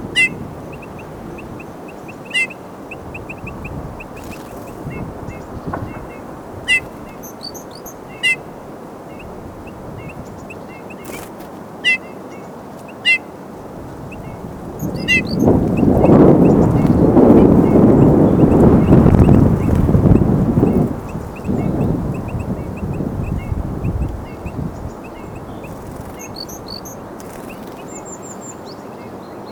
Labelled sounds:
Eurasian Bullfinch (Pyrrhula pyrrhula)
- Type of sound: call